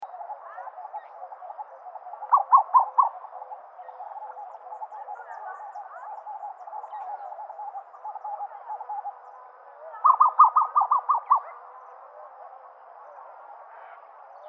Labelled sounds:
Western Plantain-eater (Crinifer piscator)
- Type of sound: call
- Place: Sougoumba, Koutiala, Région de Sikasso, Mali
- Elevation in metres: 340
- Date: 2015-10-07 08:26